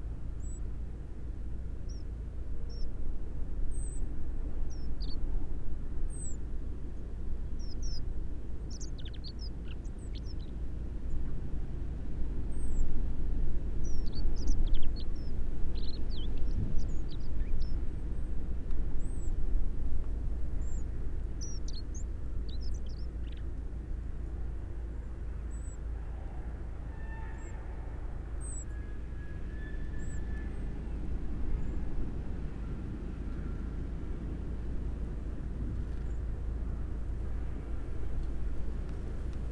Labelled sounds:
Dunnock (Prunella modularis)